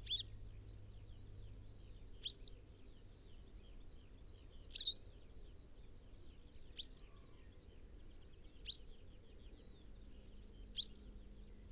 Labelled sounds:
Western Yellow Wagtail (Motacilla flava)